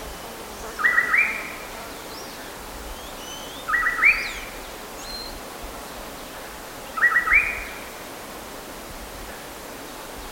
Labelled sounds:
Fülleborn's Boubou (Laniarius fuelleborni)
- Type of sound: call